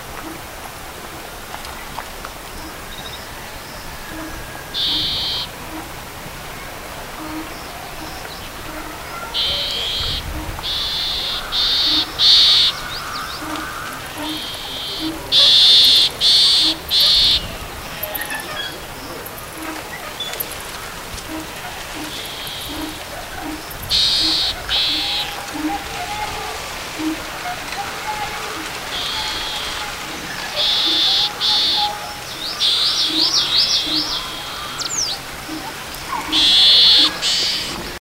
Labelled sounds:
Mackinnon's Shrike (Lanius mackinnoni)
- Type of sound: call